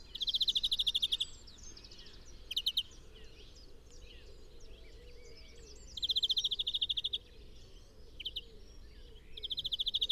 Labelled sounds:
European Greenfinch (Chloris chloris)
- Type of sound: call, song
- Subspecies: harrisoni
- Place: Ryedale District (near Helperthorpe), North Yorkshire, England, United Kingdom
- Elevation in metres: 80
- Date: 2023-03-31 06:57